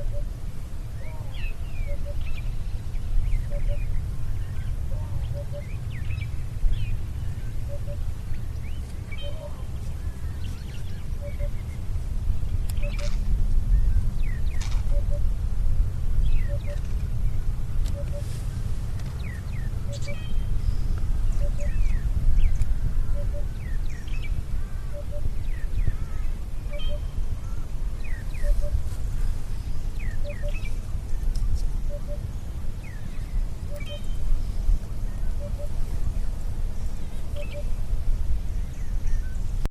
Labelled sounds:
African Hoopoe (Upupa africana)
- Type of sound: call